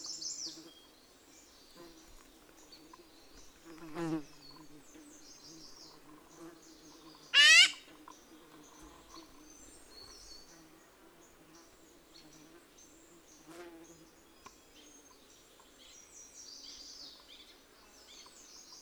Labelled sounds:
Black-billed Magpie (Pica hudsonia)
- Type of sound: call